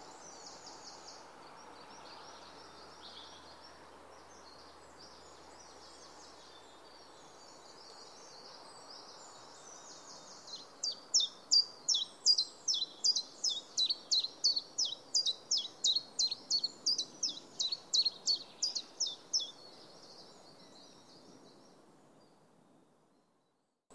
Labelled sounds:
Common Chiffchaff (Phylloscopus collybita)
- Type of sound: song